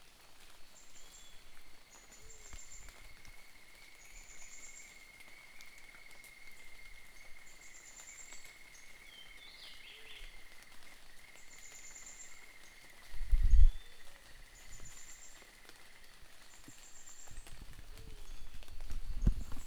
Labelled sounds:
Plain-brown Woodcreeper (Dendrocincla fuliginosa)
- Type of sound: song
- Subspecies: ridgwayi
- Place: sendero Bola de Oro, PN Machalilla, Manabí, Ecuador
- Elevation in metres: 240
- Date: 2021-12-16 08:00
- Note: Small mixed species flock inside semi-humid forest in a rainy morning. Subspecies assigned by distribution